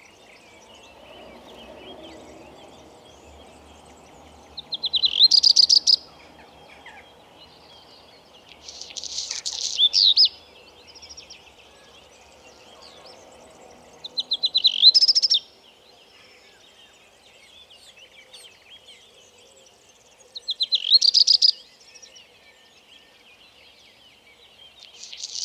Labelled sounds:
Black Redstart (Phoenicurus ochruros)
- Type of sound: song